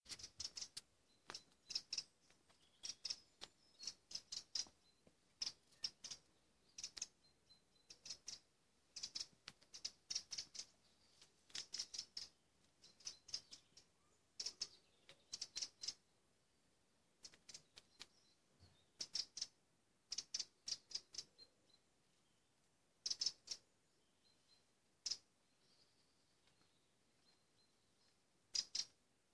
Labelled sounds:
Eurasian Wren (Troglodytes troglodytes)
- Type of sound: call
- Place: Logonna-Daoulas, Finistère, Bretagne, France
- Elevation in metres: 20
- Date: 2015-08-30 10:30
- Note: Pas de modifications. Petit bois en bordure de jardin